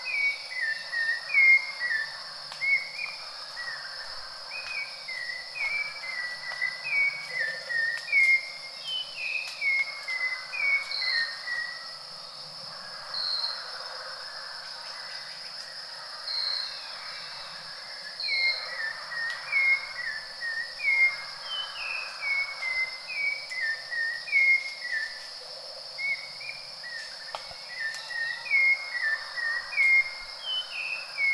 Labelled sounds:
Cocoa Thrush (Turdus fumigatus)
- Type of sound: song